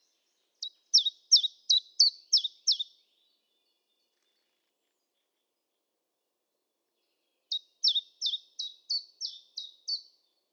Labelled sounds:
Iberian Chiffchaff (Phylloscopus ibericus)
- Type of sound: song, alternate song, mixed song
- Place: Fontainebleau, Seine-et-Marne, Île-de-France, France
- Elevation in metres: 130
- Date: 2020-05-12 06:00